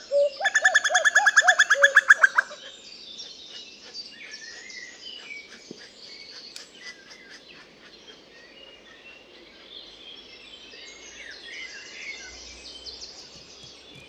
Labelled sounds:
Common Cuckoo (Cuculus canorus)
- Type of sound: call, flight call
- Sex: female
- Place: Dampierre-en-Yvelines, Yvelines, Île-de-France, France
- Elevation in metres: 100
- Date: 2020-05-14 05:30